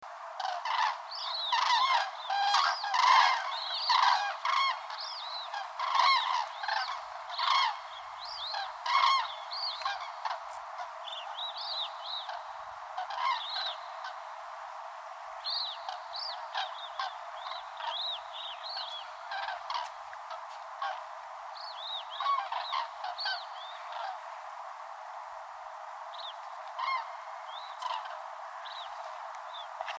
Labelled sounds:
Common Crane (Grus grus)
- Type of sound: flight call
- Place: Vanhankaupunginlahti, Helsinki, Uusimaa, Finland
- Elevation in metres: 30
- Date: 2015-09-20 13:29